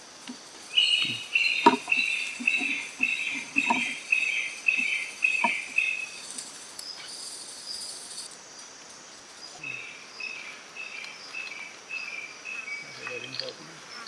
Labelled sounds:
Strong-billed Woodcreeper (Xiphocolaptes promeropirhynchus)
- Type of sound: song
- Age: adult
- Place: Sinop, Cascalheiras - Mato Grosso, Brazil
- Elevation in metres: 340
- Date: 2022-09-18 17:41
- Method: in the hand